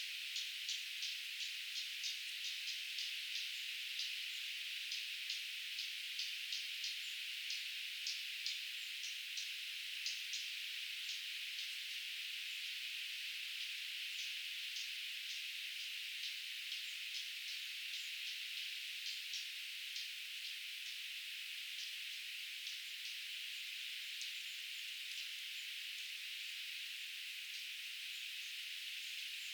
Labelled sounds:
Lesser Whitethroat (Curruca curruca)
- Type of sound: call
- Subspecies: blythi
- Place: Baikal Ringing Station, Tankhoy, Irkutsk, Russian Federation
- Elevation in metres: 440
- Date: 2018-05-19 12:26